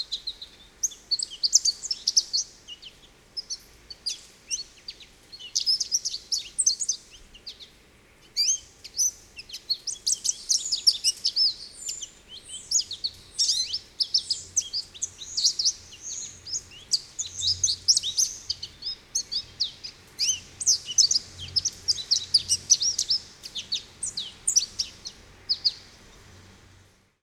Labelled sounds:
American Goldfinch (Spinus tristis)
- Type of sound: song